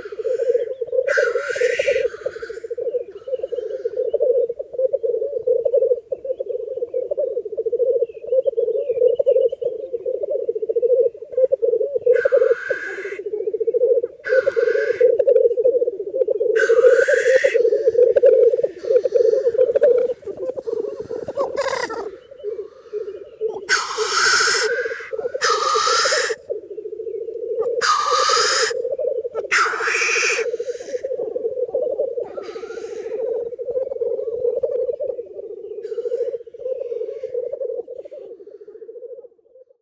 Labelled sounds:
Black Grouse (Lyrurus tetrix)
- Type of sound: song